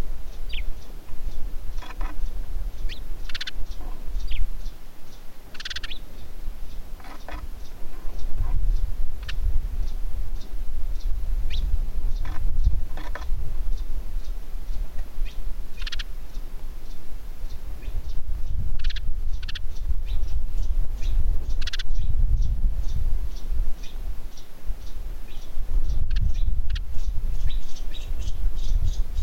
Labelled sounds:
Desert Sparrow (Passer simplex)